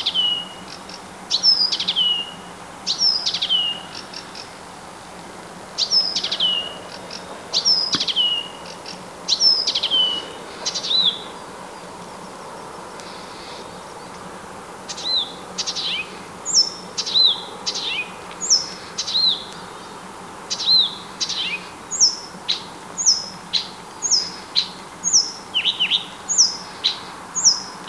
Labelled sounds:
Blyth's Reed Warbler (Acrocephalus dumetorum)
- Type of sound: song